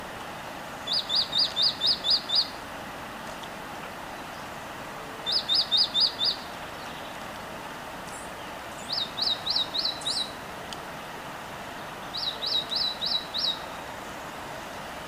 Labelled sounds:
Masked Gnatcatcher (Polioptila dumicola)
- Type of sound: song
- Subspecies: dumicola
- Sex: male
- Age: adult
- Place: Camping Tibolla, Coronel Freitas, Santa Catarina, Brazil
- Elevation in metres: 320
- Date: 2022-09-14 08:17